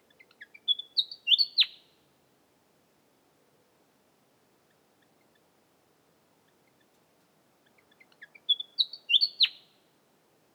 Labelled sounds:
Willie Wagtail (Rhipidura leucophrys)
- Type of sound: song